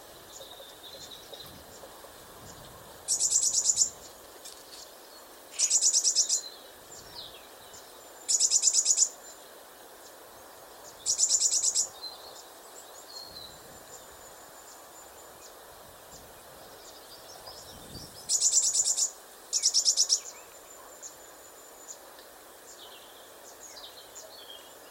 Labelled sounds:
Eurasian Blue Tit (Cyanistes caeruleus)
- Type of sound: call